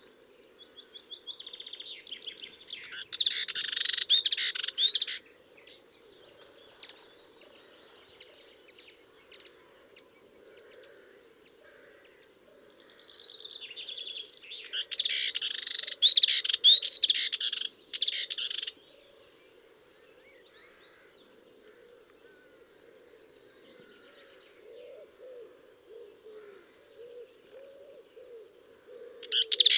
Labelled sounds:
Dartford Warbler (Curruca undata)
- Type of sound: song